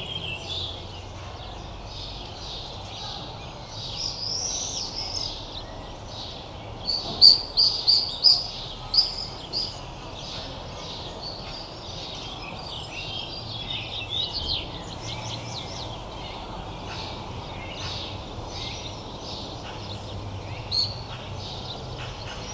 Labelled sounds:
Common Swift (Apus apus)
- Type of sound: flight call